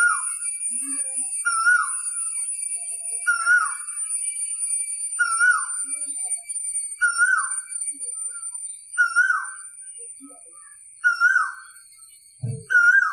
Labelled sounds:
Asian Koel (Eudynamys scolopaceus)
- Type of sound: call